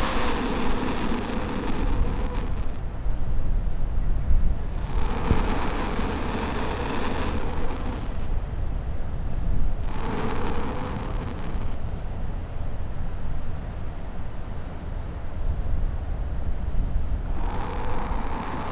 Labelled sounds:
Turkey Vulture (Cathartes aura)